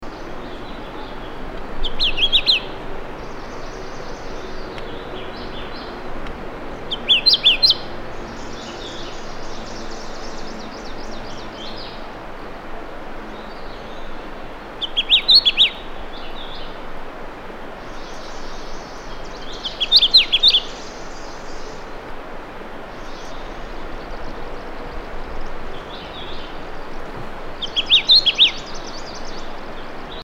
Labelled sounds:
Bianchi's Warbler (Phylloscopus valentini)
- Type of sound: song
- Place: Primeval Forest area, Jiuzhaigou National Park, Sichuan, China
- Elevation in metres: 3000
- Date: 2012-05-27 09:20
- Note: Singing from quite low in the understorey and lower canopy of mixed forest. Different bird to XC111096